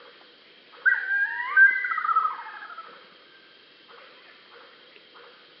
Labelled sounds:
Dusky Megapode (Megapodius freycinet)
- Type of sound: call
- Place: Foli, Halmahera, Indonesia
- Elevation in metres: 120
- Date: 2017-07-06 07:30